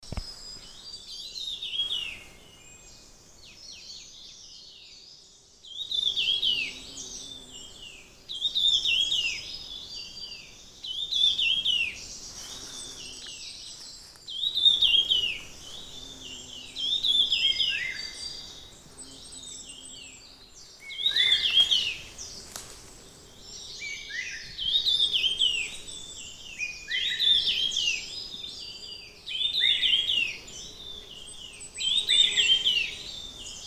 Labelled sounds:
Red-tailed Minla (Minla ignotincta)
- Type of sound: song
- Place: India Eaglenest Wildlife Sanctuary, Arunachal Pradesh, India
- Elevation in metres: 2400
- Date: 2009-04-24 08:00